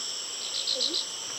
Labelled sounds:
Golden-sided Euphonia (Euphonia cayennensis)
- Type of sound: song
- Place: Regina, Piste Mataroni, French Guiana
- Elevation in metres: 120
- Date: 2022-11-13 08:00